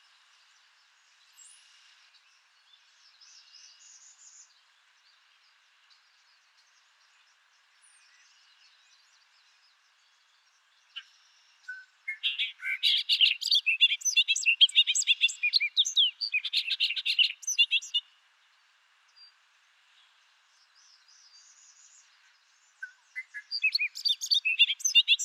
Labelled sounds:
Bobolink (Dolichonyx oryzivorus)
- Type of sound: song